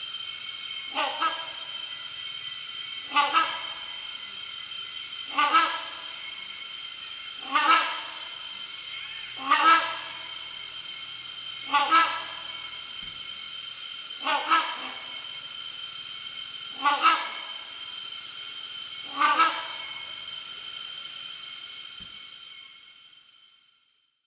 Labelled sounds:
Rhinoceros Hornbill (Buceros rhinoceros)